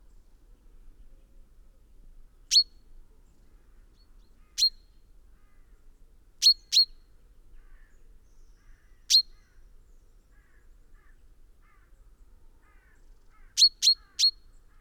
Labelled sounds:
Common Chaffinch (Fringilla coelebs)
- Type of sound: call
- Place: Ryedale District (near West Lutton), North Yorkshire, England, United Kingdom
- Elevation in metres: 100
- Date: 2014-01-05 08:52